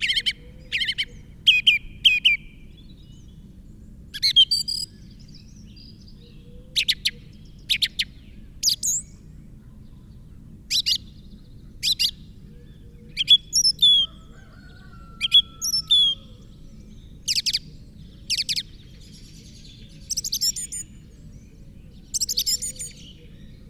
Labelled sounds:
Song Thrush (Turdus philomelos)
- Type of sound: song